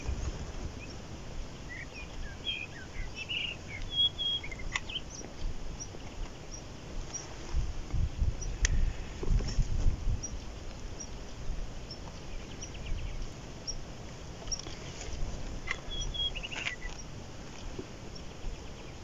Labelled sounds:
Common Rock Thrush (Monticola saxatilis)
- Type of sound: song
- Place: Posina, Provincia di Vicenza, Veneto, Italy
- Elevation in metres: 800
- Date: 2021-05-30 10:00